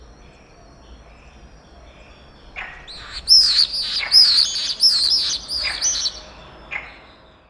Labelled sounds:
Pallid Swift (Apus pallidus)
- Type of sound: begging call, call, duet
- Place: Coria del Río, Sevilla, Andalucía, Spain
- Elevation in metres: 0
- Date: 2018-06-16 22:00